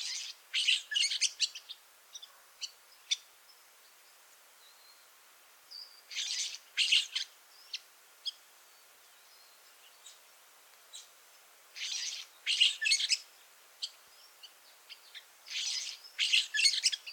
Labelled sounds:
Cape Sugarbird (Promerops cafer)
- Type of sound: call